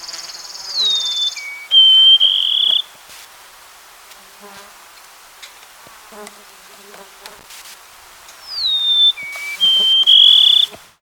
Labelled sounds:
Golden-crowned Sparrow (Zonotrichia atricapilla)
- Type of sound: song
- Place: Nonda Creek, near Muncho Lake, Northern Rocky Mountains, British Columbia, Canada
- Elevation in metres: 1627
- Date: 2003-07-11 13:05